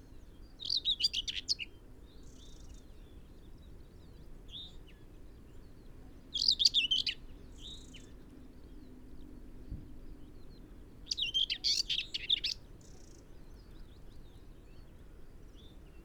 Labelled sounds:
Common Whitethroat (Curruca communis)